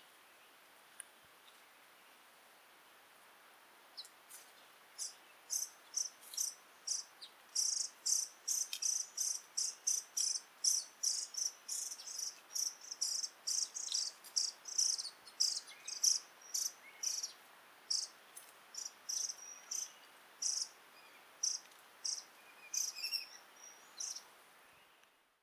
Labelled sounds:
Sooty Babbler (Stachyris herberti)